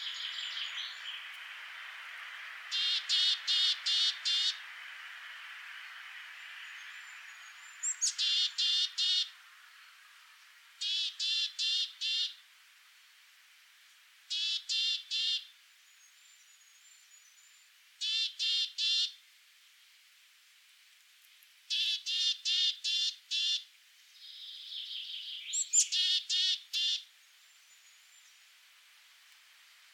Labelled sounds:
Willow Tit (Poecile montanus)
- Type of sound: alarm call